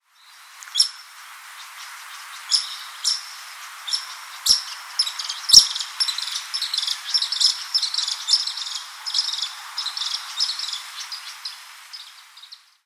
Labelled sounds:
Pied Kingfisher (Ceryle rudis)
- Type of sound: call
- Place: Port Alfred, Eastern Cape, South Africa
- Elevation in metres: 0
- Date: 2017-05-14 12:55
- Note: Birds flying over and then perching in a tree nearby